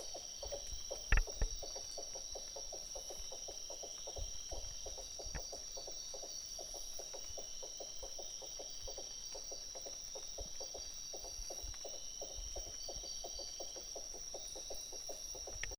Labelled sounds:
Sumba Boobook (Ninox rudolfi)
- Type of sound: song